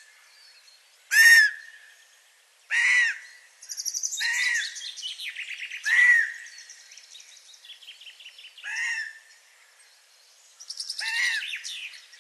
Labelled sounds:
Greater Spotted Eagle (Clanga clanga)
- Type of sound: call